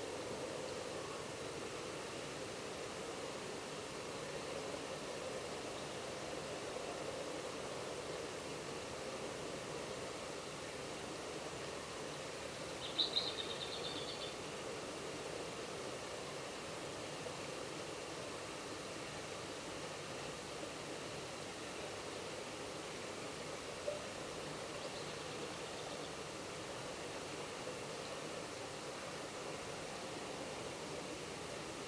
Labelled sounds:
Lesser Whitethroat (Curruca curruca)